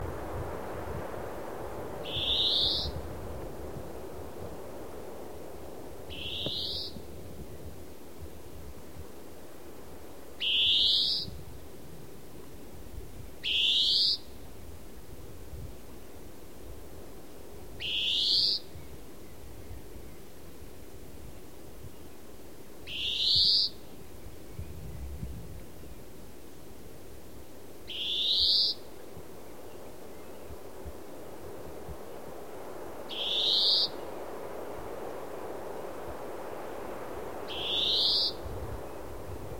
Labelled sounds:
European Greenfinch (Chloris chloris)
- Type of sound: call
- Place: Straumsbukta, Norway
- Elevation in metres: 25
- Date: 2011-04-11 05:18
- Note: H4n BehringerC2 parabol stereo